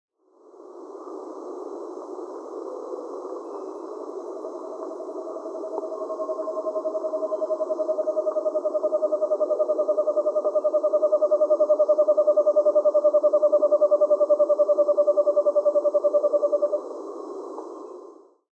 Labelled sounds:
Tawny-bellied Screech Owl (Megascops watsonii)
- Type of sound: song
- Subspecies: watsonii
- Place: Mozeskreek area, W Suriname, Suriname
- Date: 2010-03-14